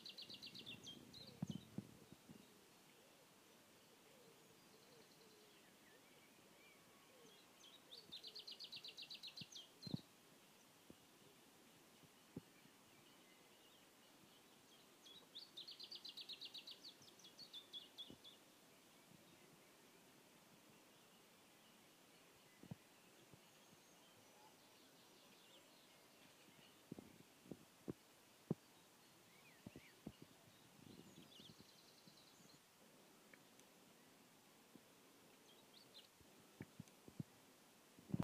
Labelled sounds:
Iberian Chiffchaff (Phylloscopus ibericus)
- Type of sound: song
- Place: Elmbridge (near Molesey), Surrey, England, United Kingdom
- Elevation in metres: 10
- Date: 2017-04-17 15:00